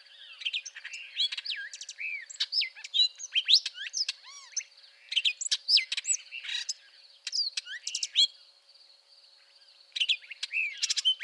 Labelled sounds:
Hooded Oriole (Icterus cucullatus)